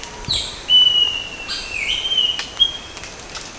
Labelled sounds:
Guianan Schiffornis (Schiffornis olivacea)
- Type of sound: call, song
- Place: Potaro-Siparuni, Guyana
- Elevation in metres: 80
- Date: 2016-01-27 07:00